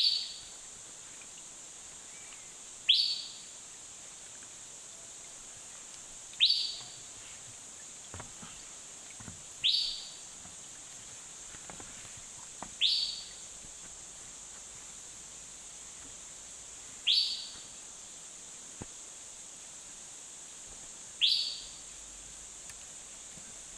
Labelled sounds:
Sombre Greenbul (Andropadus importunus)
- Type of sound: call